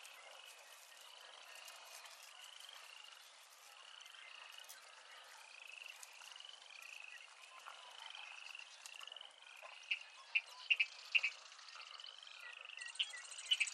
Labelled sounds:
Virginia Rail (Rallus limicola)
- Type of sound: song